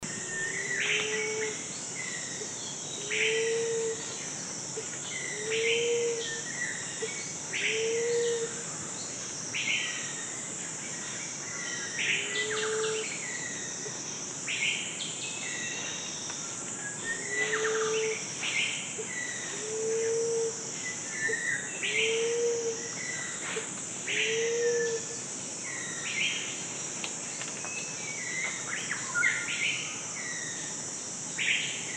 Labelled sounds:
Common Emerald Dove (Chalcophaps indica)
- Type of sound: song
- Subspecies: indica
- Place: Cát Tiên National Park, Tân Phú, Dong Nai, Vietnam
- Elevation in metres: 140
- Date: 2014-03-15 06:33